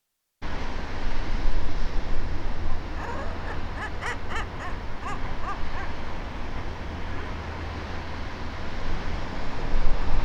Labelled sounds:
Common Murre (Uria aalge)
- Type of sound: call
- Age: adult
- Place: Bempton Cliffs, East Riding of Yorkshire, England, United Kingdom
- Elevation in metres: 60
- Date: 2019-12-13 09:54
- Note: Guillemot call ... not filtered ... SASS ... background noise ... apparently the birds visit the ledges during the winter